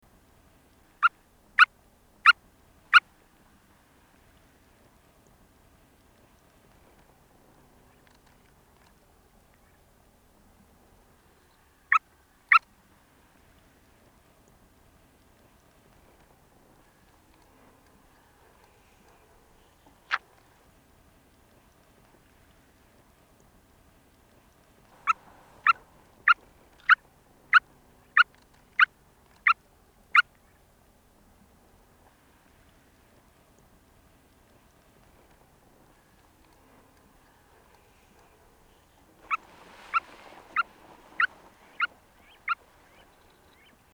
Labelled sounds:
Junin Grebe (Podiceps taczanowskii)
- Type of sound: call
- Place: Lago Junin, Junin dept., Peru
- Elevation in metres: 4100
- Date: 2013-11-18 09:15
- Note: natural vocalizations; calls from the bird as in XC190376